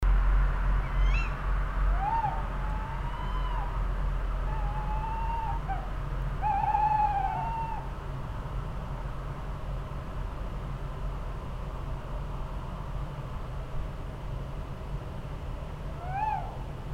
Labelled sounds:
Tawny Owl (Strix aluco)
- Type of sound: call
- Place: Ryedale District, (near Helperthorpe), North Yorkshire, England, United Kingdom
- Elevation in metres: 70
- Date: 2019-09-15 20:32
- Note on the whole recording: Tawny owl call ... not filtered ... SASS on tripod ... background noise ... lots ... taken from extended recording